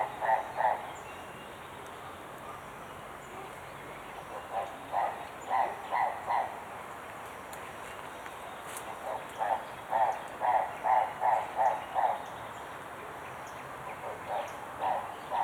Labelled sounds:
Hartlaub's Turaco (Tauraco hartlaubi)
- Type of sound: call